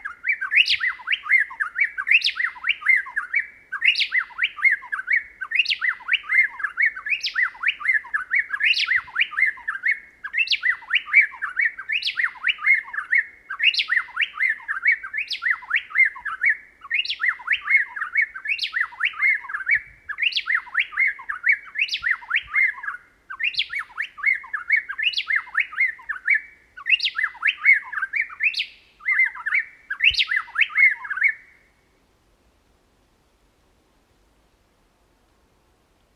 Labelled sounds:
Plain-tailed Wren (Pheugopedius euophrys)